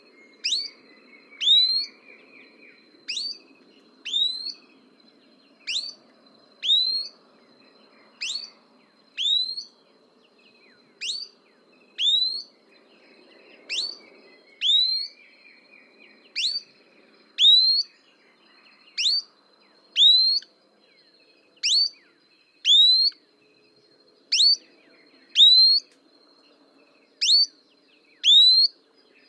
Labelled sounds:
Ochre-cheeked Spinetail (Synallaxis scutata)
- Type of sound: song
- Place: Crato, Ceará, Brazil
- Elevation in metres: 950
- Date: 2017-03-05 07:00